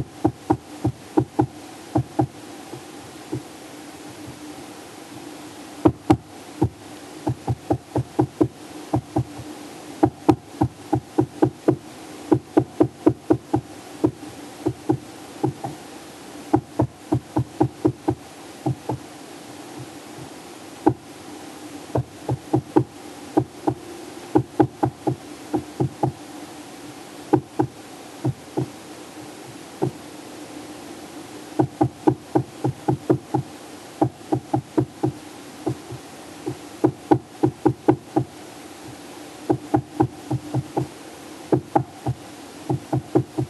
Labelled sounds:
Black Woodpecker (Dryocopus martius)
- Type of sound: drumming